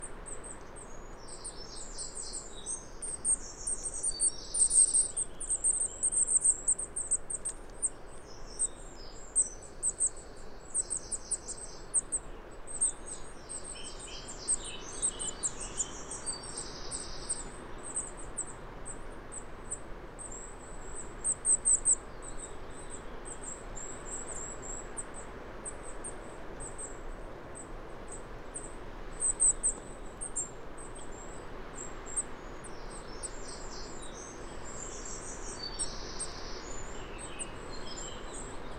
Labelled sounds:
Goldcrest (Regulus regulus)
- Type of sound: begging call
- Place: Ireland (near Buttevant), Cork, County Cork, Ireland
- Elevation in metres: 90
- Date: 2021-06-19 08:30